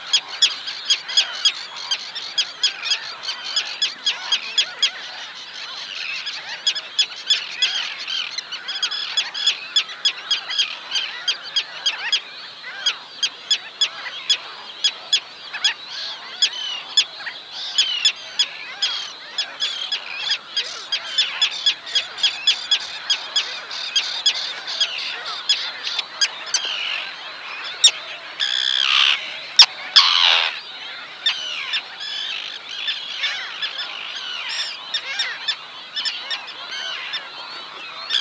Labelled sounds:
Common Tern (Sterna hirundo)